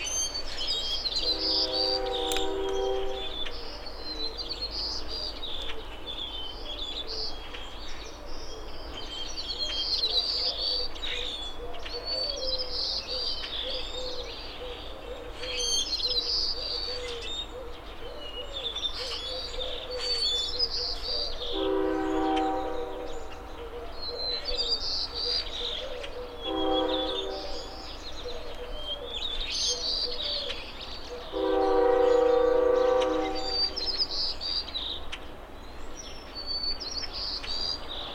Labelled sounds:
White-crowned Sparrow (Zonotrichia leucophrys)